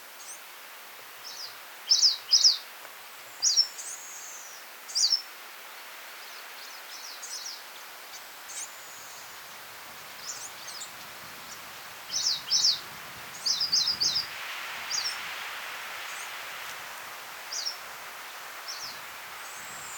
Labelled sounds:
Hume's Leaf Warbler (Phylloscopus humei)
- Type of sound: call